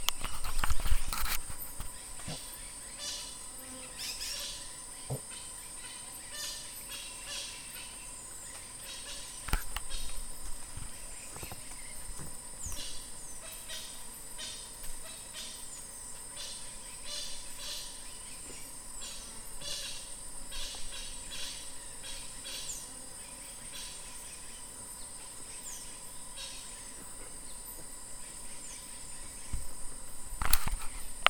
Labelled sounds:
Mindanao Hornbill (Penelopides affinis)
- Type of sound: call
- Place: Lake Holon South Cotabato Mindanao, Philippines
- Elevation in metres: 1350
- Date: 2018-05-14 12:00